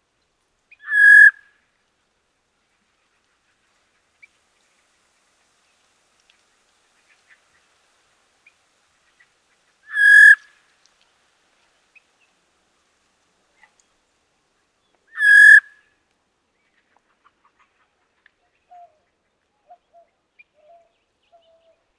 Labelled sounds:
Lesser Ground Cuckoo (Morococcyx erythropygus)
- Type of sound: call